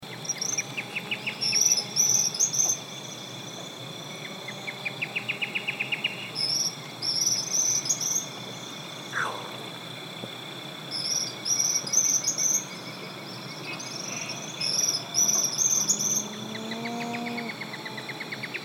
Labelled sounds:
Tropical Kingbird (Tyrannus melancholicus)
- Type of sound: dawn song
- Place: Reserva Ecológica de Guapi Açu (REGUA), RJ, Brazil
- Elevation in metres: 30
- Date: 2014-09-11 05:20
- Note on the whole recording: Twittery, rising, repetitive dawn song from bird near main wetlands. Big splash partway through cut. Signal amplified several dB, and noise below 100Hz filtered